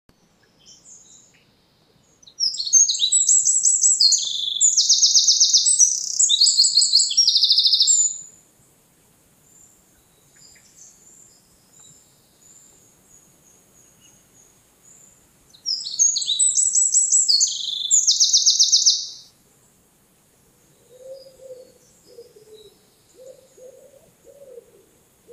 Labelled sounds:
Eurasian Wren (Troglodytes troglodytes)
- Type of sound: song
- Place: Oder-Spree (near Storkow (Mark)), Brandenburg, Germany
- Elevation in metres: 40
- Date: 2019-07-08 04:58